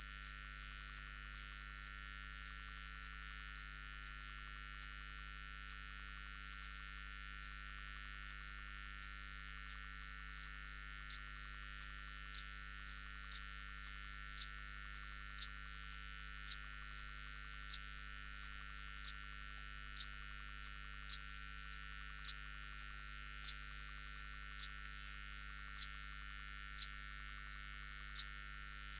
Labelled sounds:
Uvarov's Marbled Bush-cricket (Eupholidoptera uvarovi)
- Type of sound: calling song
- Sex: male
- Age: adult
- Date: 2005-06-28 18:30
- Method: studio recording
- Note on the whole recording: original filename: EUUV0519.wav, Duett, Stereo: Spur1? Mikro UherM517: CH6444, Spur2? Mikro UherM645 neu: CH6495 (Details Tonbandprotokoll); zusätzlich räumlich zwischen den beiden Tieren CH6446 singend; CH6444 und CH6495 ca. 30 cm entfernt